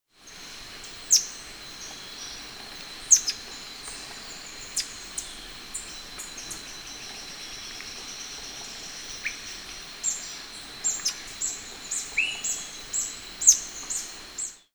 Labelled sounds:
Golden Tanager (Tangara arthus)
- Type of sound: call
- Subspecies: aequatorialis
- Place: Wildsumaco, 5km NW Guagua Sumaco, Napo, Ecuador
- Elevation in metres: 1450
- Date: 2011-02-17 10:15
- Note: In primary forest. Natural vocalization